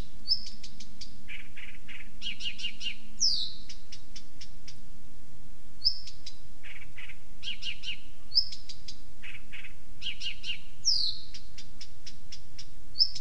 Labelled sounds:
Blyth's Reed Warbler (Acrocephalus dumetorum)
- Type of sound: song